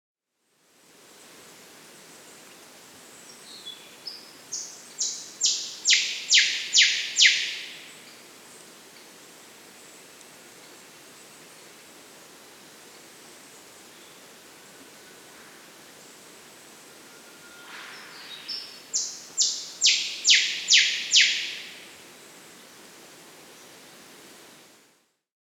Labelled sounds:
Rufous Scrubbird (Atrichornis rufescens)
- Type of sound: song
- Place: Werrikimbe National Park, Australia
- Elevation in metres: 1100
- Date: 2019-07-25 08:00